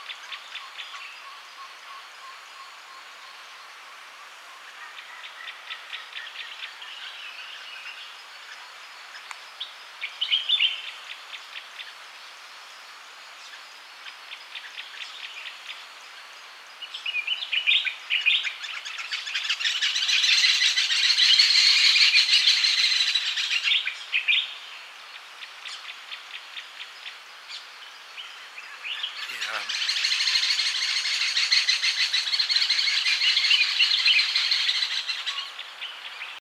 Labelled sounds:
Brown Babbler (Turdoides plebejus)
- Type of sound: communal chatter